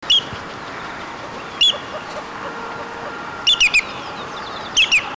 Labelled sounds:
Lesser Yellowlegs (Tringa flavipes)
- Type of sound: call
- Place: Huacarpay lake and wetlands - Cusco, Peru
- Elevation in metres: 3080
- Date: 2008-01-17 06:30